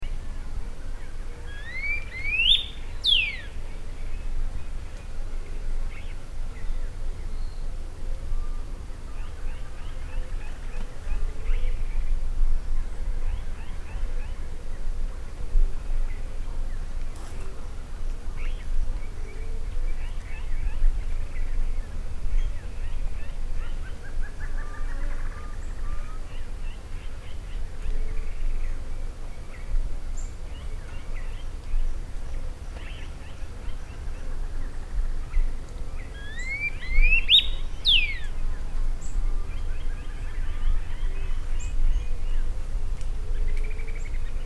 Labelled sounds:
Pale-bellied Mourner (Rhytipterna immunda)
- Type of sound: song
- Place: Carrascos do ribeirão Sapezal, Porto Nacional, Tocantins, Brazil
- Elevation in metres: 260
- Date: 2011-08-14 08:00